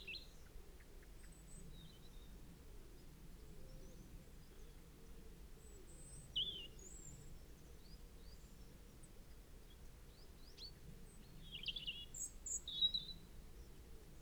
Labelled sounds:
European Robin (Erithacus rubecula)
- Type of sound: song